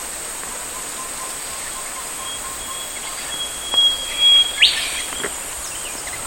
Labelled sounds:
Drab Whistler (Pachycephala griseonota)
- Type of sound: song
- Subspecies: cinerascens
- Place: Weda, Central Halmahera, North Maluku, Indonesia
- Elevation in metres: 200
- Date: 2013-09-16 09:30